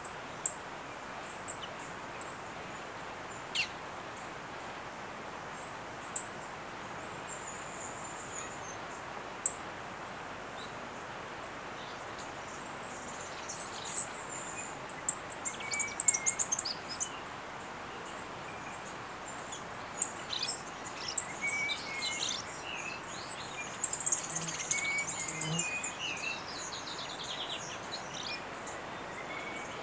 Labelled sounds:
White-browed Hemispingus (Kleinothraupis auricularis)
- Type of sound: call